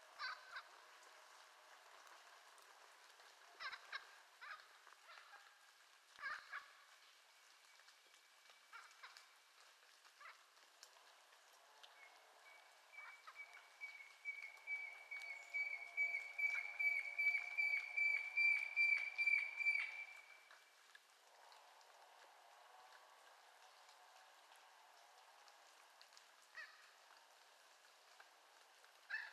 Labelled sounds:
Eared Quetzal (Euptilotis neoxenus)
- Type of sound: song